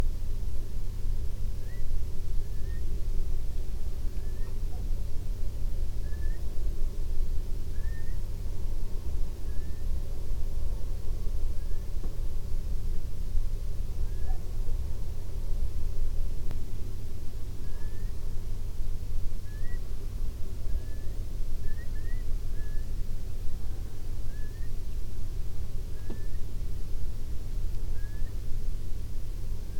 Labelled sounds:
Eurasian Curlew (Numenius arquata)
- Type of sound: flight call, dog
- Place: Copper Lane, Meath, County Meath, Ireland
- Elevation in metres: 90
- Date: 2022-06-16 04:00